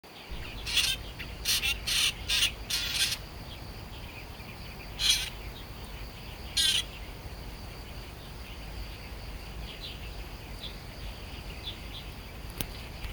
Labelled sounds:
Black Drongo (Dicrurus macrocercus)
- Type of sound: call
- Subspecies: harterti
- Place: Taiwan, New Taipei City
- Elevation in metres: 10
- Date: 2020-10-26 09:50